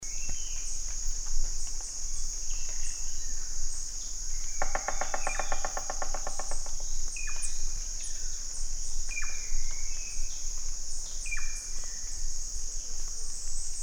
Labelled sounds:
Ashy Woodpecker (Mulleripicus fulvus)
- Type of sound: drumming
- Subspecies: fulvus
- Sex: male
- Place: Palau Batudaka, Togian Islands, nr Taningkola, Indonesia
- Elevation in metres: 40
- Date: 2011-06-21 08:30
- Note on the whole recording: Drumming in response to playback of its song